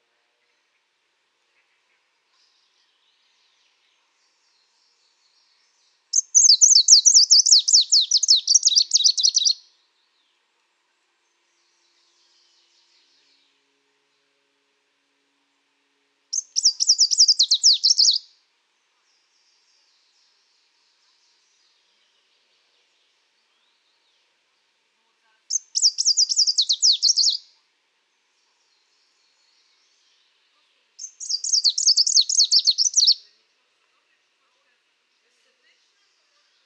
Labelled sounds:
Greenish Warbler (Phylloscopus trochiloides)
- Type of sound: song